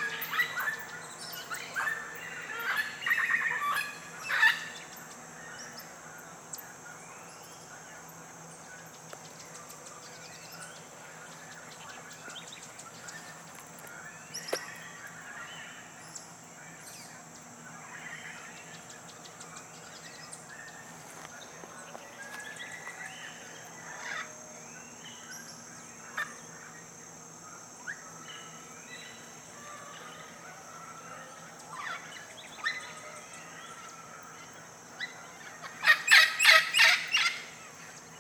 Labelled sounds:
Red-lored Amazon (Amazona autumnalis)
- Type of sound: call